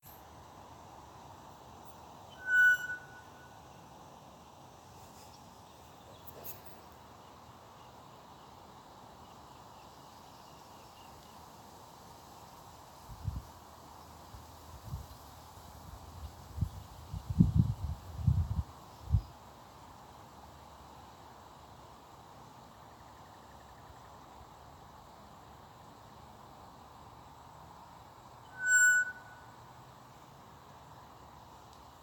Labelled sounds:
Pied Butcherbird (Cracticus nigrogularis)
- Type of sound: call, a bit of wind noise, but not affecting call
- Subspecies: nigrogularis
- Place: Aspley, Brisbane City, Queensland, Australia
- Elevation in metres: 30
- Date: 2020-05-05 16:38